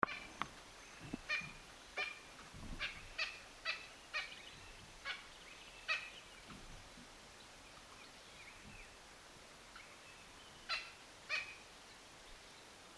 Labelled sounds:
Natal Spurfowl (Pternistis natalensis)
- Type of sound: alarm call
- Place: Blouberg gravel rd, haenertsburg, Limpopo, South Africa
- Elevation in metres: 1400
- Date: 2023-02-12 09:30